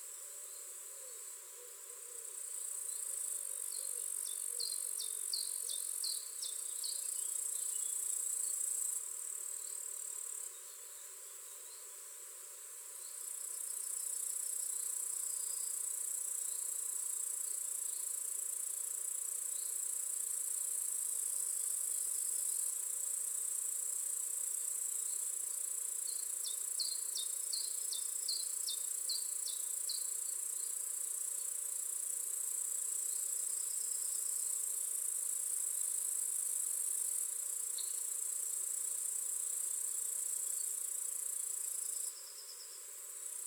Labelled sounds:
Common Chiffchaff (Phylloscopus collybita)